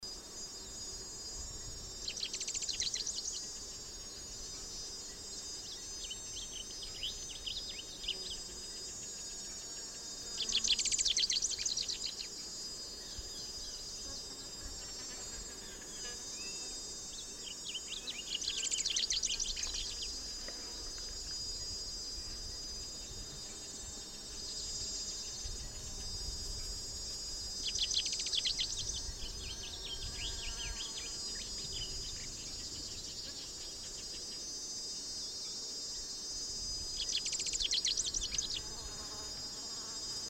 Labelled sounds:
Varied Bunting (Passerina versicolor)
- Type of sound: song
- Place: Patagonia, Santa Cruz County, Arizona, United States
- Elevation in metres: 1500
- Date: 2019-07-27 14:30